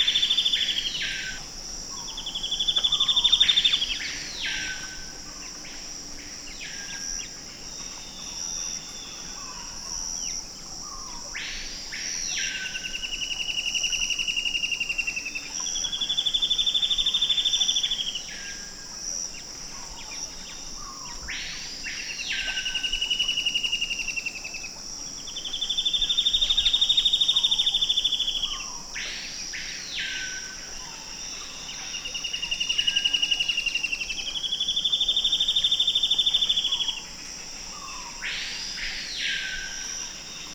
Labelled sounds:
Spot-winged Antbird (Myrmelastes leucostigma)